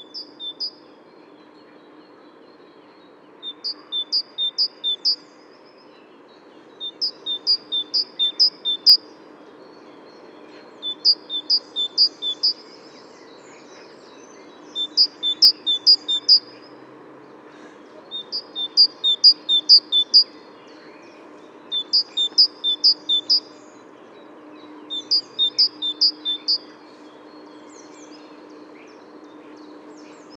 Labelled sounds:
Great Tit (Parus major)
- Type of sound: song